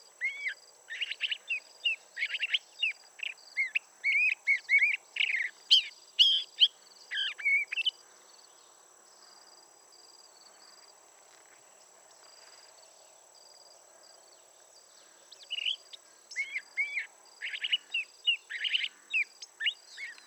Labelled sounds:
Crissal Thrasher (Toxostoma crissale)